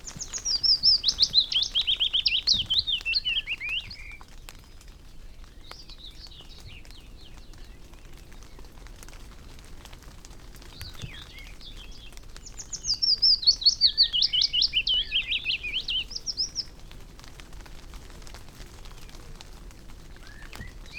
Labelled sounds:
Willow Warbler (Phylloscopus trochilus)
- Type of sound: song